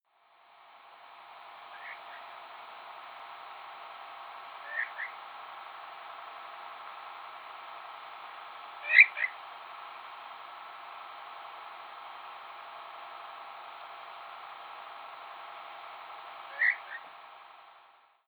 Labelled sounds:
Western Swamphen (Porphyrio porphyrio)
- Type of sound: flight call
- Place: Área Metropolitana de Sevilla (near Isla Mayor), Sevilla, Andalucía, Spain
- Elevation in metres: 0
- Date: 2018-08-07 04:02
- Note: Maybe the first (nocturnal) flight call?